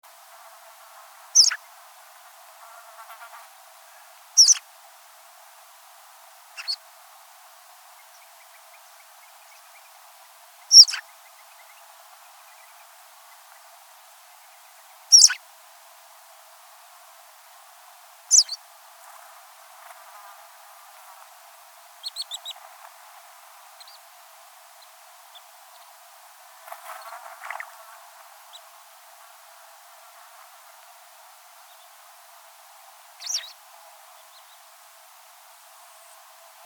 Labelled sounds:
White Wagtail (Motacilla alba)
- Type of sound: call
- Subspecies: alba
- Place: Novocheboksarsk, gorod Novocheboksarsk, Chuvash Republic, Russian Federation
- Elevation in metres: 60
- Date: 2016-07-31 09:00